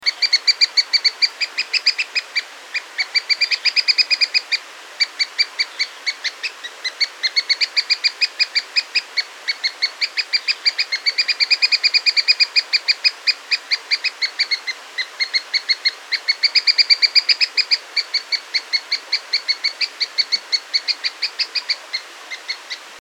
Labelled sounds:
Des Murs's Wiretail (Sylviorthorhynchus desmurii)
- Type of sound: call
- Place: Lago Huillinco, X Region, Chile
- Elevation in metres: 40
- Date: 2010-02-06 20:40